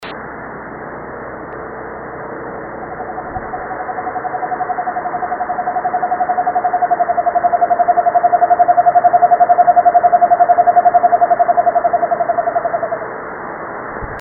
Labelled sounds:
Yungas Screech Owl (Megascops hoyi)
- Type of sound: song
- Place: Potreros de Yala, Jujuy, Argentina
- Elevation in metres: 1500
- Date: 2017-12-02 22:00